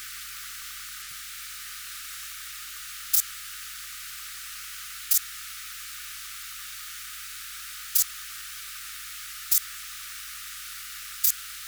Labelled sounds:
Maquis Bush-cricket (Rhacocleis silvestrii)
- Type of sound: calling song
- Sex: male
- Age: adult
- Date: 2005-10-12
- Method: studio recording
- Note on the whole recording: original filename: PTSI0508.wav, 1 kHz Hochpass